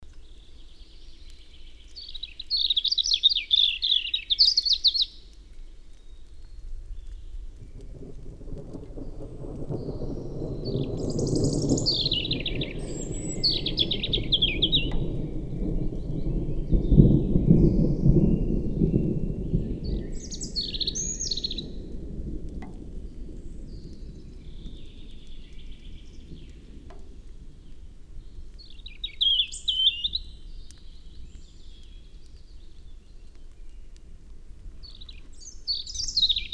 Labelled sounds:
European Robin (Erithacus rubecula)
- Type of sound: song
- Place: Leoncin, Poland
- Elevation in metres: 80
- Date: 2015-06-12 20:12